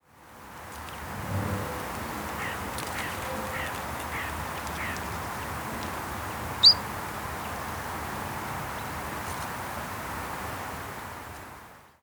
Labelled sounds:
Common Chiffchaff (Phylloscopus collybita)
- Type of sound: call
- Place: Gemeinde Schlins (near Schlins), Feldkirch, Vorarlberg, Austria
- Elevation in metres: 500
- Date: 2022-10-02 14:00
- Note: unattended recording, 3 Chiffchaffs in a small shrub (Rosa canina) along a creek, feeding on insects for several minutes, recorder on the ground beneath the shrub